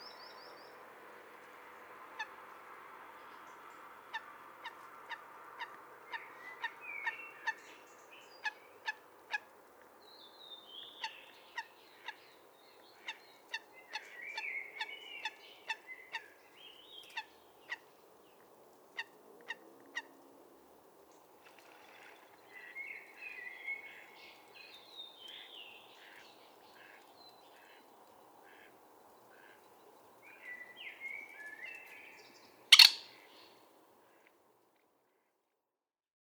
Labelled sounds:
Eurasian Coot (Fulica atra)